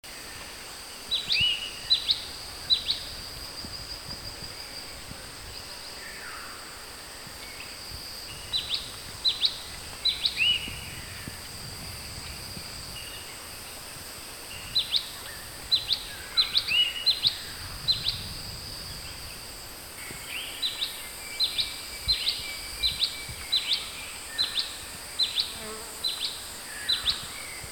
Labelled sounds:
Violet Cuckoo (Chrysococcyx xanthorhynchus)
- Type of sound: song
- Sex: male
- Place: Mae Ping National Park Amphoe Li, Lamphun, Thailand
- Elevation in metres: 440
- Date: 2014-03-09 09:30
- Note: One male flying around over forest along Thung Kik Raod